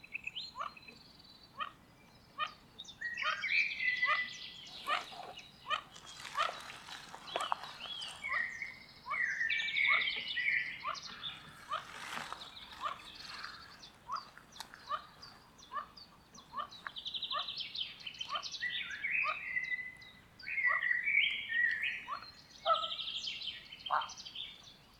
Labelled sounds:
Mandarin Duck (Aix galericulata)
- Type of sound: call
- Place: Berlin, Berlin, Germany
- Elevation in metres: 40
- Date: 2020-04-04 09:30